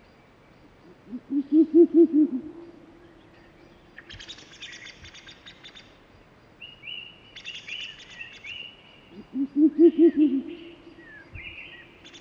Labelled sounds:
Ural Owl (Strix uralensis)
- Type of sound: song